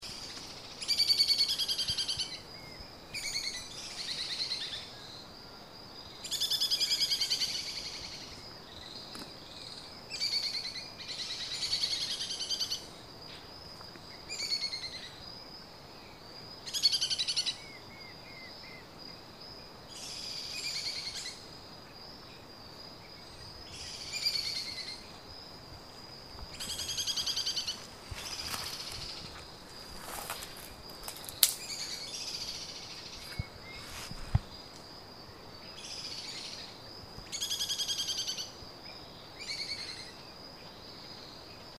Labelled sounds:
White-shouldered Fire-eye (Pyriglena leucoptera)
- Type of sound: song
- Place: Brasil/RJ/Angra dos Reis/Ilha grande/redes ECOAVES, Brazil
- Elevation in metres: 220
- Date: 2012-07-13 16:35
- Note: Varios individuos siguiendo hormigas soldado